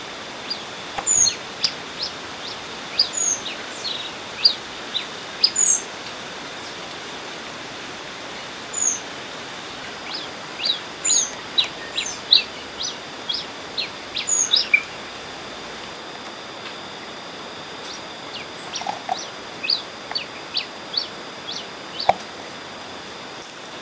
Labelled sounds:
Red Pileated Finch (Coryphospingus cucullatus)
- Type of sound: song
- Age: adult
- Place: Reserva do Setor Sítio de Recreio Caraíbas-Goiânia, Goiás, Brazil
- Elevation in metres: 750
- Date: 2020-10-02 16:12